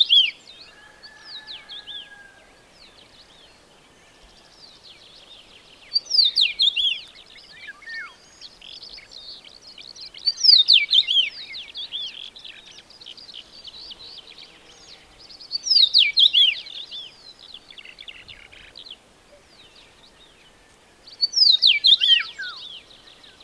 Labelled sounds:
Common Rosefinch (Carpodacus erythrinus)
- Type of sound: song